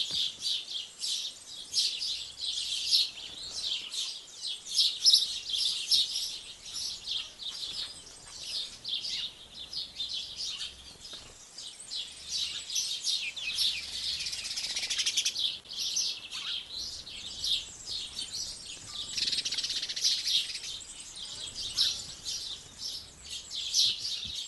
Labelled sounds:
House Sparrow (Passer domesticus)